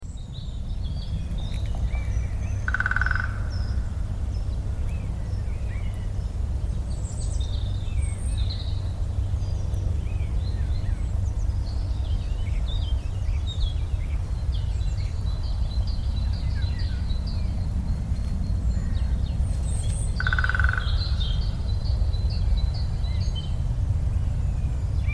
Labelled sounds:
Great Spotted Woodpecker (Dendrocopos major)
- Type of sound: drumming
- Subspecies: pinetorum
- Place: Prévessin, Ain, France
- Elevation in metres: 450
- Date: 2012-03-15 11:00